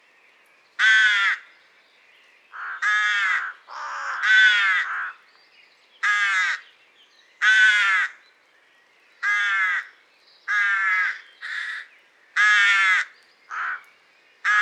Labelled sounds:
Rook (Corvus frugilegus)
- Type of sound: call, song
- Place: Montmorillon, Vienne, Nouvelle-Aquitaine, France
- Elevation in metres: 100
- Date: 2022-04-24 19:00